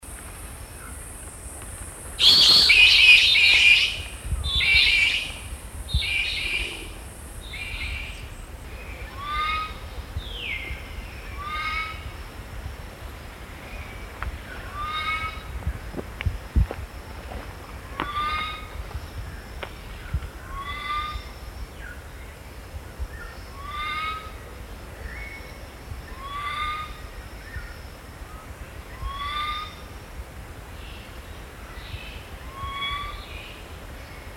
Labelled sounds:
Yellow-bibbed Lory (Lorius chlorocercus)
- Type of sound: call, flight call
- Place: Mt Austen, Guadalcanal, Solomon Islands
- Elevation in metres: 360
- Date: 2006-11-20 06:20
- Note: Tape ref. B 460, 463-472